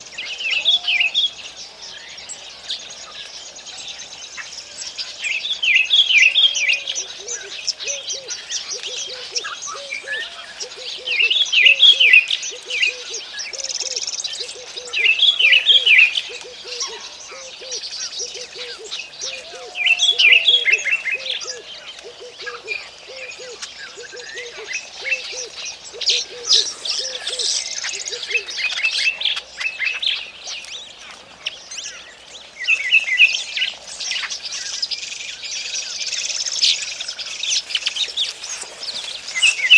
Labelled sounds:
Karoo Thrush (Turdus smithi)
- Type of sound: song
- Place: Emthanjeni Local Municipality, Bo-Karoo, Northern Cape, South Africa
- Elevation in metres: 1300
- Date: 2020-10-19 06:00